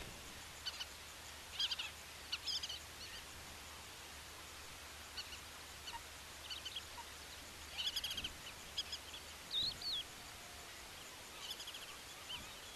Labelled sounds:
Collared Pratincole (Glareola pratincola)